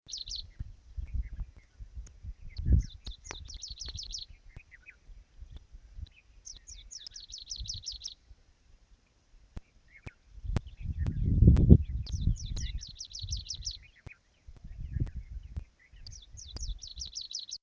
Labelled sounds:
Grey-breasted Prinia (Prinia hodgsonii)
- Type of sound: call
- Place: Shivri, Pune, Maharashtra, India
- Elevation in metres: 850
- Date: 2016-08-20 17:30